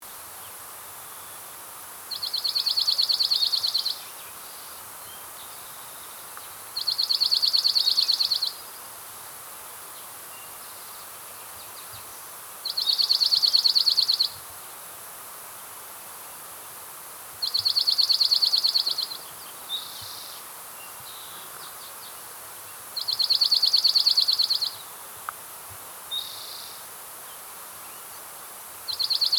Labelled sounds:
Dark-eyed Junco (Junco hyemalis)
- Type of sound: song
- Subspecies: oreganus
- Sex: male
- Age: adult
- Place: Bridgeport, Mono County, California, United States
- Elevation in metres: 2300
- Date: 2023-07-06 06:00
- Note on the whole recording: About 15m away in pinyon-juniper forest